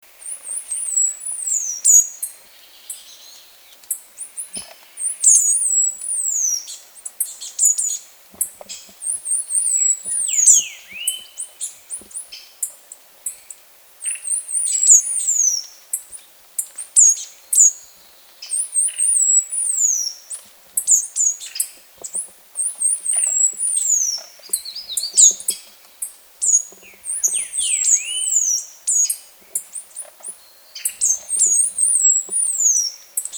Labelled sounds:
Half-collared Sparrow (Arremon semitorquatus)
- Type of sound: song
- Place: Reserva, Paraná, Brazil
- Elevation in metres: 600
- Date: 2016-08-13 07:00
- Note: FCF1978 - Fonoteca Casa da Floresta